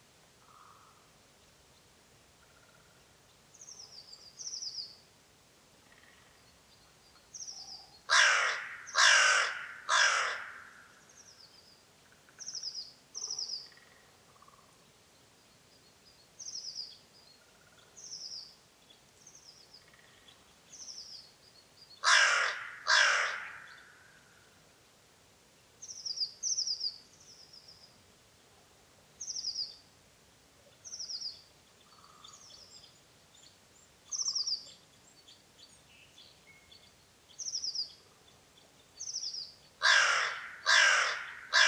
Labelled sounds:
Hooded Crow (Corvus cornix)
- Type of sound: call